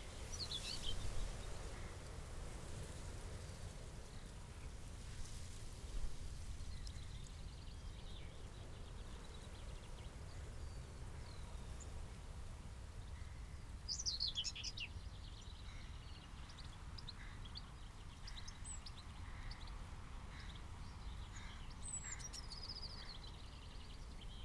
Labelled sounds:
Common Whitethroat (Curruca communis)
- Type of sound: song